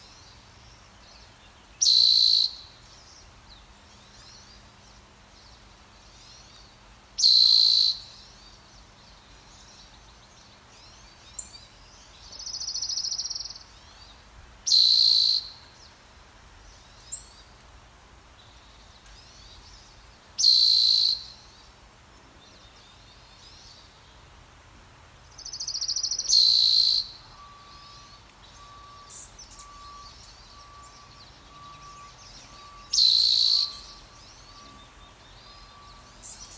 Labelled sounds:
Spotted Towhee (Pipilo maculatus)
- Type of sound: song
- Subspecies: oregonus
- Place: Port Townsend, Jefferson County, Washington, United States
- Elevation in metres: 80
- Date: 2019-04-23 08:00